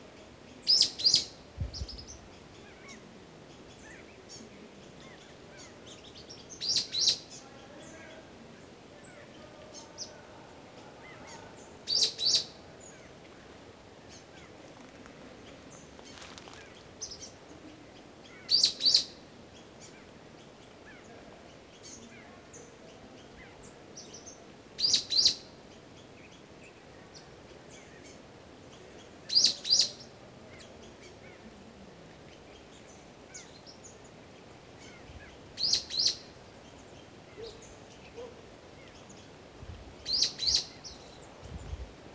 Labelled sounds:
Black-billed Scythebill (Campylorhamphus falcularius)
- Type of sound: call
- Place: PNMMT, Santa Rita, Teresópolis, Rio de Janeiro, Brazil
- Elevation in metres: 850
- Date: 2021-08-08 12:45